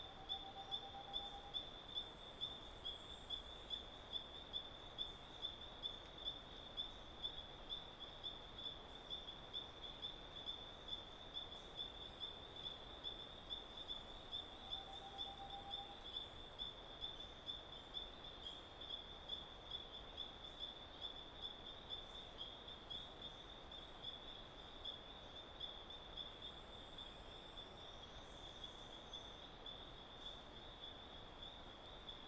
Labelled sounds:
Moustached Antpitta (Grallaria alleni)
- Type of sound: song